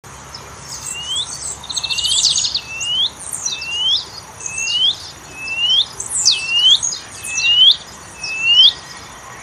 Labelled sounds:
White-bellied Seedeater (Sporophila leucoptera)
- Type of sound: song
- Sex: male
- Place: Setor Samambaia, mata seca, perto da UFG-Agronomia, Goiânia-Goiás, Brazil
- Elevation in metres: 750
- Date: 2018-12-08 8:31